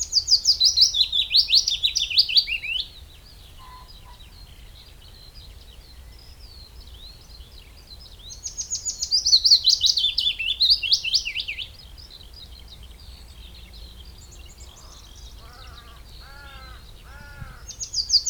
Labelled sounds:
Willow Warbler (Phylloscopus trochilus)
- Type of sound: song